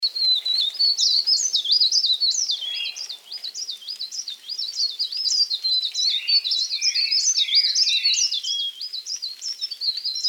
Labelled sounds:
Mountain Leaf Warbler (Phylloscopus trivirgatus)
- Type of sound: song
- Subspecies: parvirostris
- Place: Hulu Selangor District, Selangor, Malaysia
- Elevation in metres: 1700
- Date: 2020-01-15 07:41